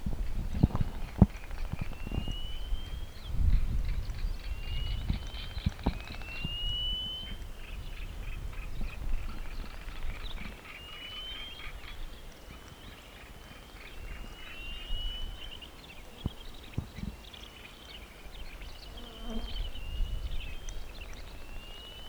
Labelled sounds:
Eastern Clapper Lark (Mirafra fasciolata)
- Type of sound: call